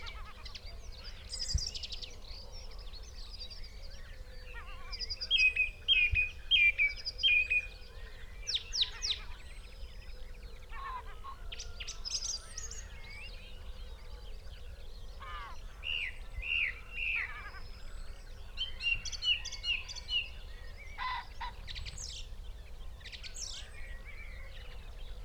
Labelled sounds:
Song Thrush (Turdus philomelos)
- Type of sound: song